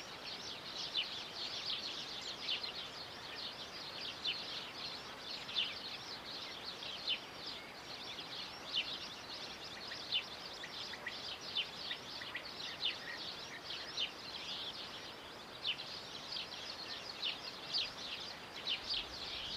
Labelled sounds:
Common Quail (Coturnix coturnix)
- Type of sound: song